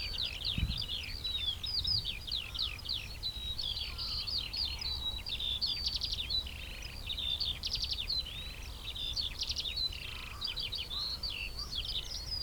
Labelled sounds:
Eurasian Skylark (Alauda arvensis)
- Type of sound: song